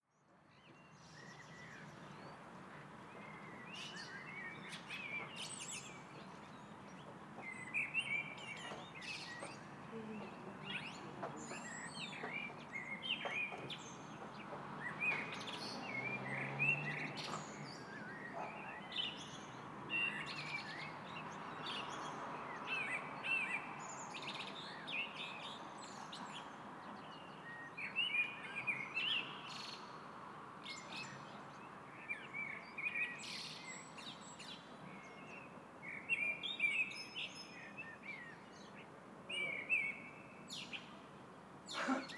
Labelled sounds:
Common Blackbird (Turdus merula)
- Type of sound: song
- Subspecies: merula
- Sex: male
- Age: adult
- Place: Hochdorf / Enz, Baden-Württemberg, Germany
- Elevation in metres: 360
- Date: 2023-02-23 18:29